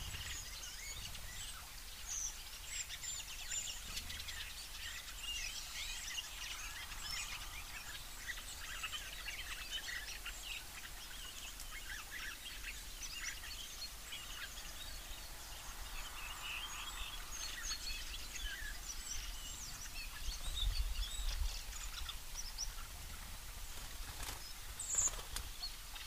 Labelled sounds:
Redwing (Turdus iliacus)